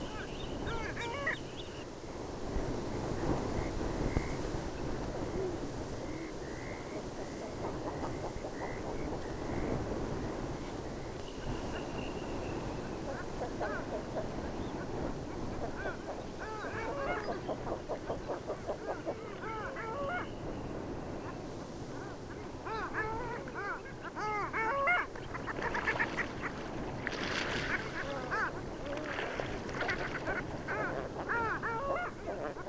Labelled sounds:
King Eider (Somateria spectabilis)
- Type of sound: call